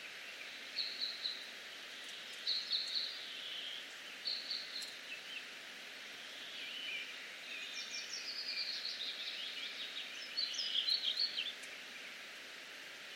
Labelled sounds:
Red Crossbill (Loxia curvirostra)